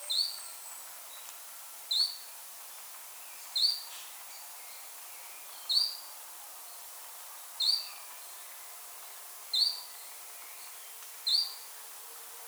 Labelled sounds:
Painted Manakin (Machaeropterus eckelberryi)
- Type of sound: song